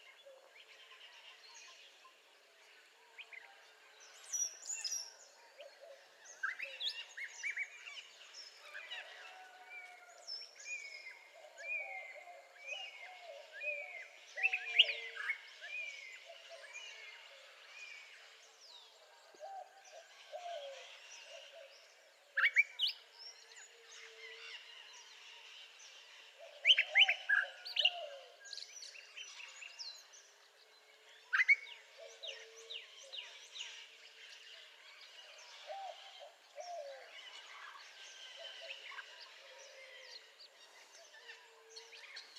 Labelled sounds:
Curve-billed Thrasher (Toxostoma curvirostre)